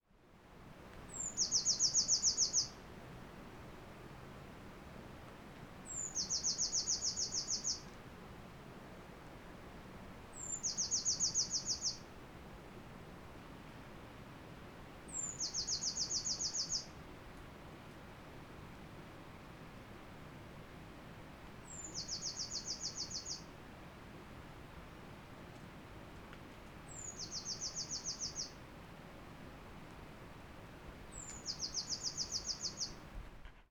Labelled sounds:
Eurasian Blue Tit (Cyanistes caeruleus)
- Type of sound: song
- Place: Arpacik (East Turkey), Turkey
- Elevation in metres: 1105
- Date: 2012-05-17 09:16